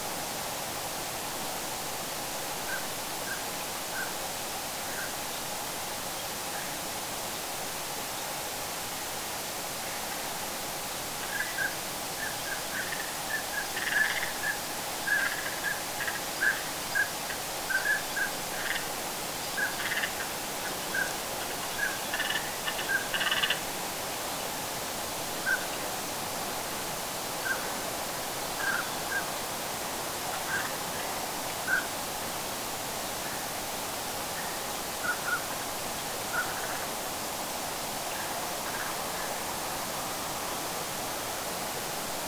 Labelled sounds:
Northern Pintail (Anas acuta)
- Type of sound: flight call, nocturnal flight call
- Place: Saint-Vincent-sur-Jard, Vendée, Pays de la Loire, France
- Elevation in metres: 10
- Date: 2023-02-17 23:24